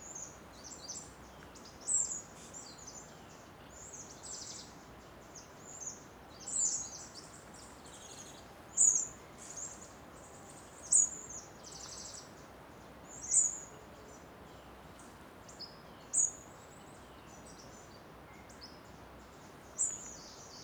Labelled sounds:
Black-browed Bushtit (Aegithalos bonvaloti)
- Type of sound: call